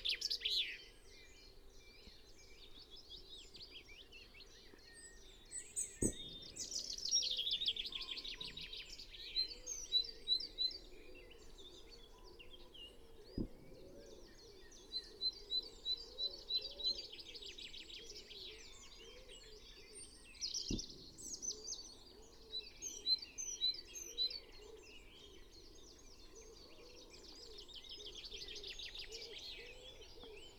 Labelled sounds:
Great Tit (Parus major)
- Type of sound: call